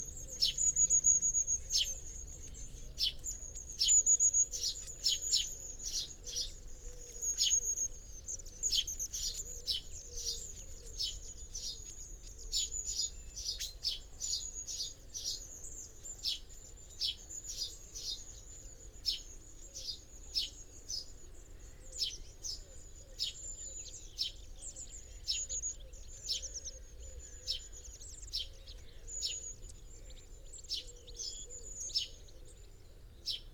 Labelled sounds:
Long-tailed Tit (Aegithalos caudatus)
- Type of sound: call
- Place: Ryedale District (near Helperthorpe), North Yorkshire, England, United Kingdom
- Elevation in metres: 80
- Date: 2017-07-09 07:14